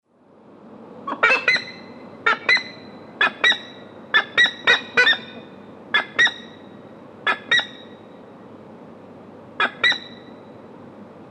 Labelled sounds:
Black-faced Ibis (Theristicus melanopis)
- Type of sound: song
- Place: PN Lago Puelo, Chubut, Argentina